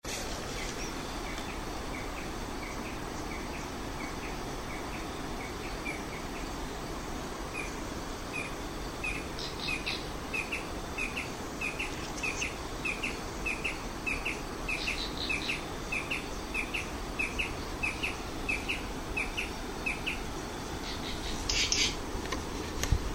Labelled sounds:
Long-tailed Tapaculo (Scytalopus micropterus)
- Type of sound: song
- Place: Finca Aguas Claras, Vereda San Joaquín, Corregimiento de Santa Ana, Municipio de Colombia, Departamento del Huila, Colombia
- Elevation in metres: 2175
- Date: 2012-12-18 06:25